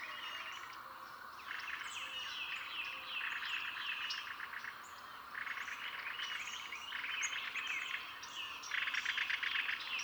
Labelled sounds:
Belted Kingfisher (Megaceryle alcyon)